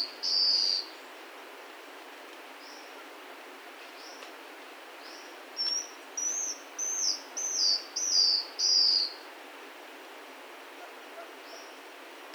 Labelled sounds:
Scaled Antbird (Drymophila squamata)
- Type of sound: song